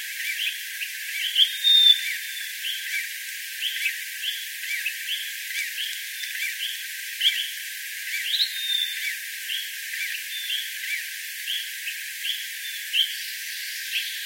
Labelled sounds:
Short-billed Minivet (Pericrocotus brevirostris)
- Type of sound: call